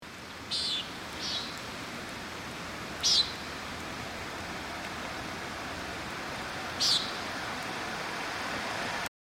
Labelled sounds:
Common Nighthawk (Chordeiles minor)
- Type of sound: flight call
- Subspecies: neotropicalis
- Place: Pine forests about 7 km west of Zambrano, Francisco Morazan, Honduras
- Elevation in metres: 1300
- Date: 2014-06-22 18:30
- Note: This is a spot where several nighthawks have been active at dusk over the last few weeks. Surely nesting in the neighborhood